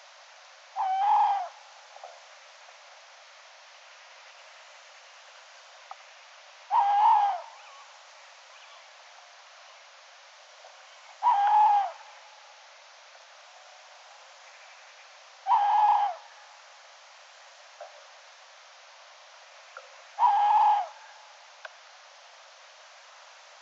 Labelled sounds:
Tawny Owl (Strix aluco)
- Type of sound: call